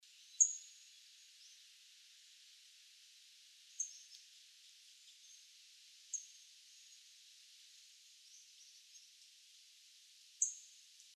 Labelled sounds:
Slate-throated Whitestart (Myioborus miniatus)
- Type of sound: call
- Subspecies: intermedius
- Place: Canada Honda, near El Triunfo, Chiapas, Mexico
- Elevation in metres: 1300
- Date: 2015-03-27 08:27